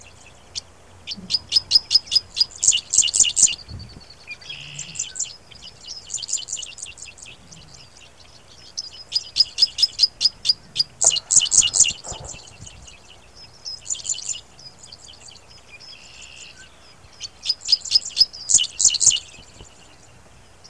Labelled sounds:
Dickcissel (Spiza americana)
- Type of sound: song
- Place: Moffett River Bottoms, OK, United States
- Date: 1999-04-22 07:00
- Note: ID certainty 100%. (Archiv. tape 74 side B track 24 seq. A)